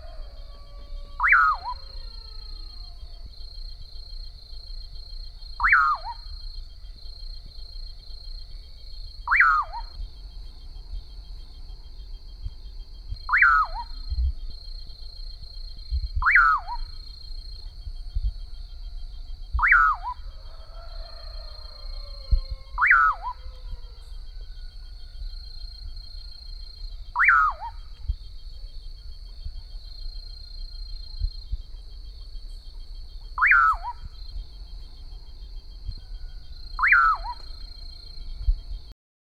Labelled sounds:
Pauraque (Nyctidromus albicollis)
- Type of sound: song